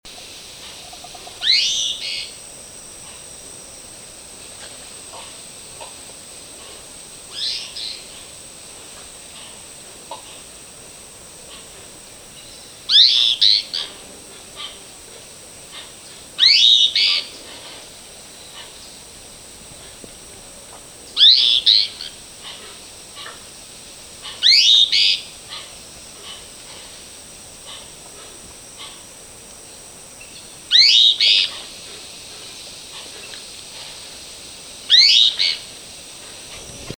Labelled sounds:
Lesser Kiskadee (Philohydor lictor)
- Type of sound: call
- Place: Bosque de Guaduas - Finca Cuernavaca / Morelia, Caquetá, Colombia
- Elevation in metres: 240
- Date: 2022-01-22 16:00